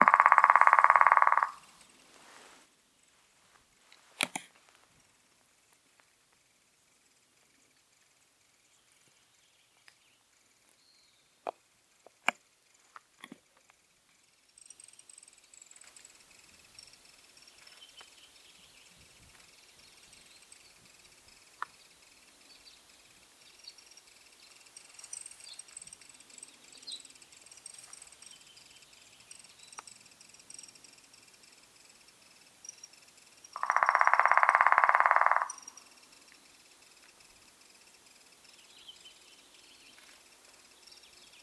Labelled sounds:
Black-backed Woodpecker (Picoides arcticus)
- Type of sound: begging call, drumming
- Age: adult, nestling
- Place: Whaleback Burn, Lassen County, California, United States
- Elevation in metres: 1600
- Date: 2020-06-08 08:00
- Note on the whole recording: Adult drumming with nestling begging near end of recording. Tascam DR-05 Audacity